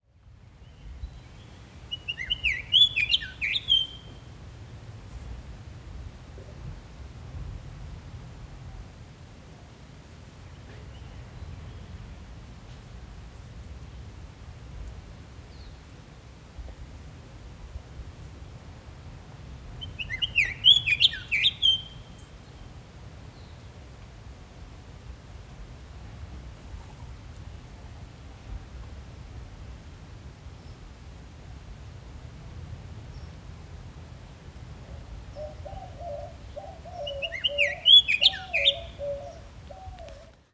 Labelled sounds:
Scott's Oriole (Icterus parisorum)
- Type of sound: song
- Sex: male
- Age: adult
- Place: Todos Santos, La Paz, Baja California Sur, Mexico
- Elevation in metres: 20
- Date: 2023-02-25 8:56
- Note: This is a different male than previous recording